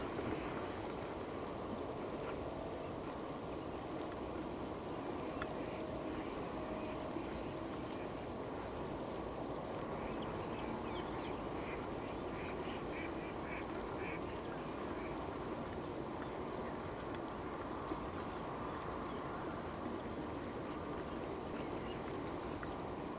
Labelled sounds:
Yellowhammer (Emberiza citrinella)
- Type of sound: call
- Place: Pontorson, Manche, Normandie, France
- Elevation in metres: 10
- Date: 2022-03-01 16:30